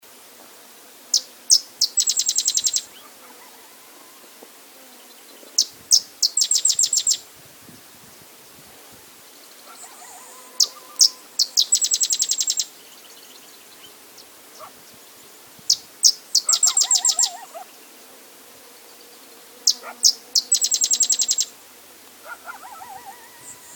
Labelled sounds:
Grass Wren (Cistothorus platensis)
- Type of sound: song
- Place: Foam Lake No. 276 (near Margo), Division No. 10, Saskatchewan, Canada
- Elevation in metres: 550
- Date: 2013-06-22 00:35
- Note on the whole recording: Recorded from ~3 metres away on iPhone